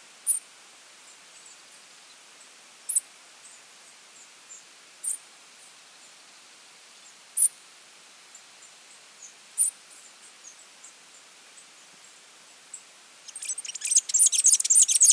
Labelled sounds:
Scarlet-bellied Mountain Tanager (Anisognathus igniventris)